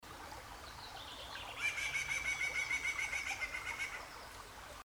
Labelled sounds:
Iberian Green Woodpecker (Picus sharpei)
- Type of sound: song
- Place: arroyo bejarano, córdoba, andalucía, Spain
- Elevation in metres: 420
- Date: 2018-04-15